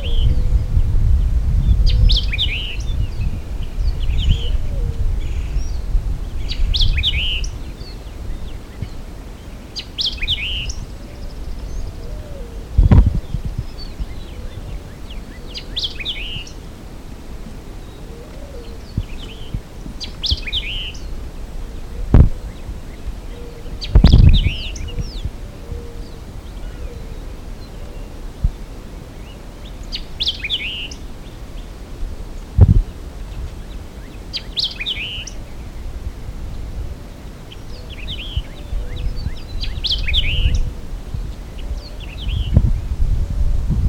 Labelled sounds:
White-eyed Vireo (Vireo griseus)
- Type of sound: song